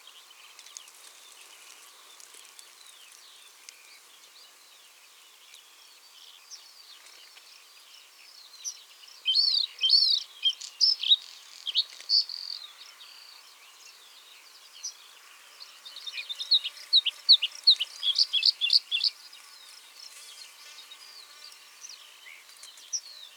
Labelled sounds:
Bluethroat (Luscinia svecica)